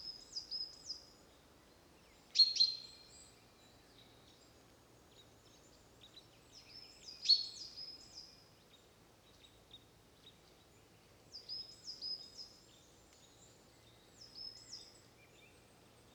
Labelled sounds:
Common Chaffinch (Fringilla coelebs)
- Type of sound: call